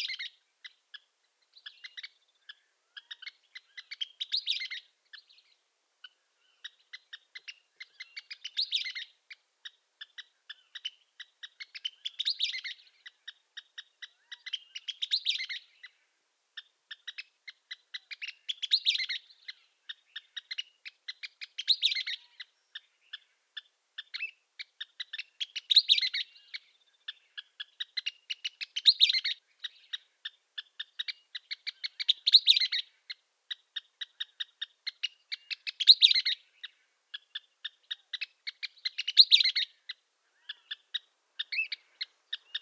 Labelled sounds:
Western Kingbird (Tyrannus verticalis)
- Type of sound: dawn song